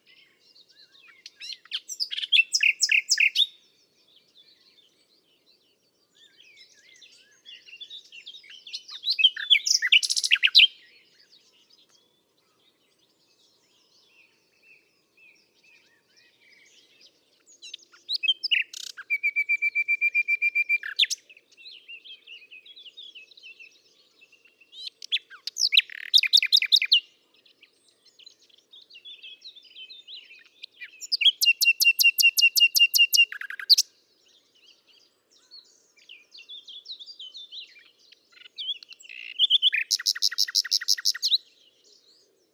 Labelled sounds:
Common Nightingale (Luscinia megarhynchos)
- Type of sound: song